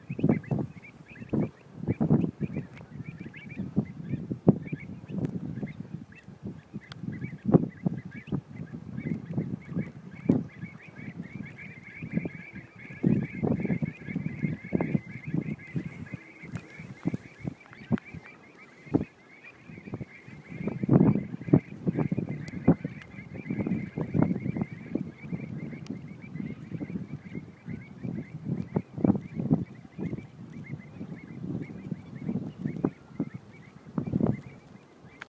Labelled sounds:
Pied Avocet (Recurvirostra avosetta)
- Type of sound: call
- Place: Swale District, Kent, England, United Kingdom
- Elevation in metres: 0
- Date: 2017-03-06 15:00
- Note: 120 birds foraging on a rising tide, wind noise unavoidable